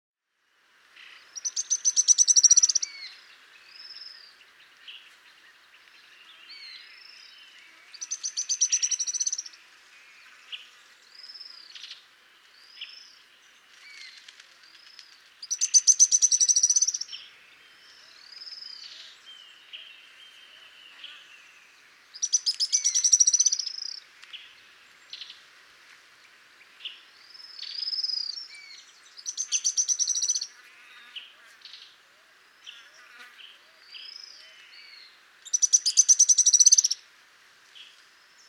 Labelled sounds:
Stripe-crowned Spinetail (Cranioleuca pyrrhophia)
- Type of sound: song
- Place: Taco Pozo, Chaco, Argentina
- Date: 2013-10-22 09:00
- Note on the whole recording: Also:Lark-like Brushrunner